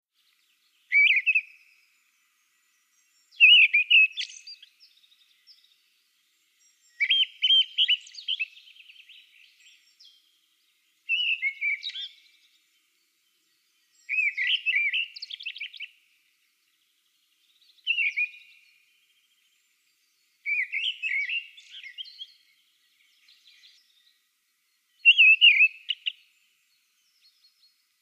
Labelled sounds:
Mistle Thrush (Turdus viscivorus)
- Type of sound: song
- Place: Källedalen, Fröstorp, Tibro, Västergötland, Sweden
- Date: 2008-04-04